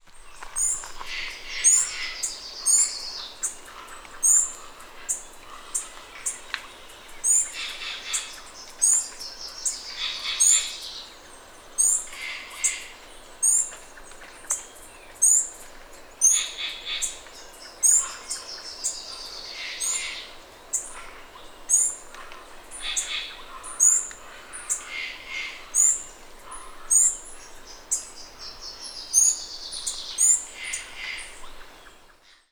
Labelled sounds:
Black-eared Hemispingus (Sphenopsis melanotis)
- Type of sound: call
- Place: Napo: 'Cabañas San Isidro', 1-2 km SW Cosanga, Ecuador
- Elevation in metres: 2100
- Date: 2024-03-10 06:33